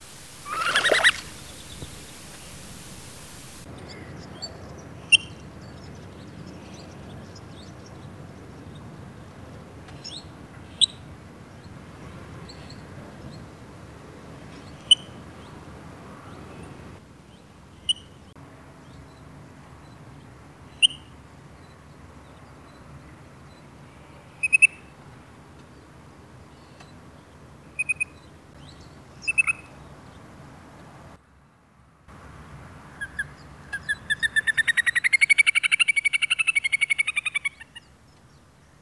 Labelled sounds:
Little Grebe (Tachybaptus ruficollis)
- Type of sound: call, song
- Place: Padule di Scarlino, Grosseto, Italy
- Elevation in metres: 0
- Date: 2007-03-26 07:00